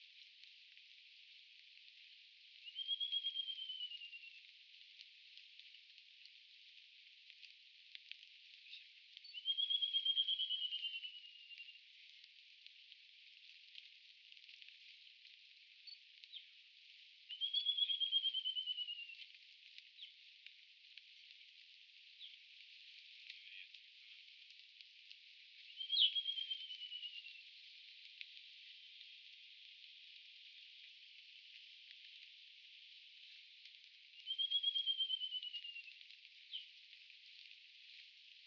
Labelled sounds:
Slaty-crowned Antpitta (Grallaricula nana)
- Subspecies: occidentalis
- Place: Napo, Guacamayos ridge, Ecuador
- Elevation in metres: 2300
- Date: 2021-09-29 08:00